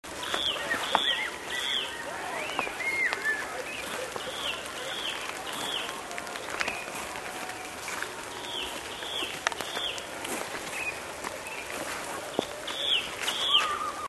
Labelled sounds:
Javan Bush Warbler (Locustella montis)
- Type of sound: song
- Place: Sumowono, Semarang, Jawa Tengah, Indonesia
- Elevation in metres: 1400
- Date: 2016-10-02 10:30